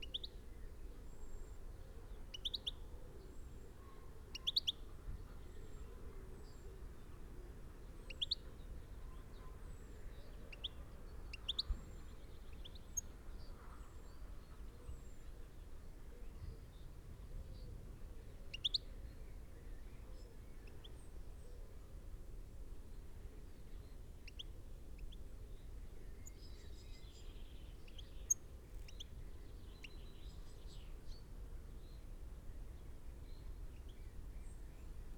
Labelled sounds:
European Goldfinch (Carduelis carduelis)
- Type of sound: call